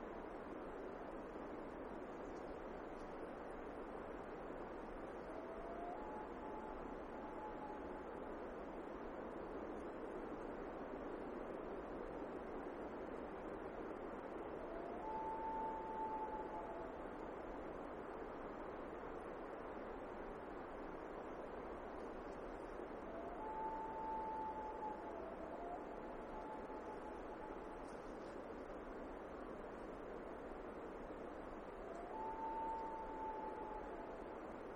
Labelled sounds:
Common Loon (Gavia immer)
- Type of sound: call